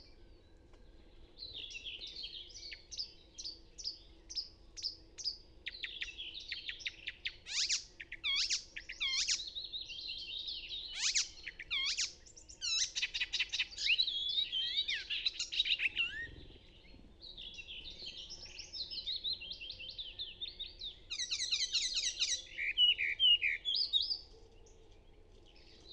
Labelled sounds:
Icterine Warbler (Hippolais icterina)